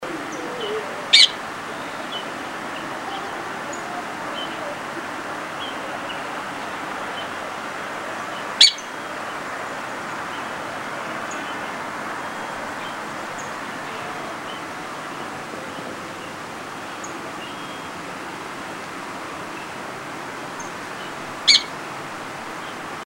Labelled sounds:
Ecuadorian Rail (Rallus aequatorialis)
- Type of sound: call
- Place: Imbabura: Lago San Pablo, Ecuador
- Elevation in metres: 2700
- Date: 2014-12-26 09:30